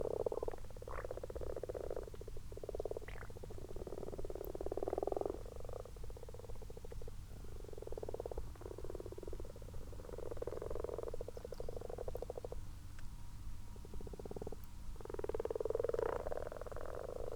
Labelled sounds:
Common Frog (Rana temporaria)
- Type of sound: advertisement call
- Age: adult
- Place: Ryedale District (near Helperthorpe), North Yorkshire, England, United Kingdom
- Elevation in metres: 80
- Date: 2022-03-21 00:32
- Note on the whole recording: Common frog and common toad calls ... taken from unattended time edited extended recording ... background noise ... frogs and toads spawning in local back yard pond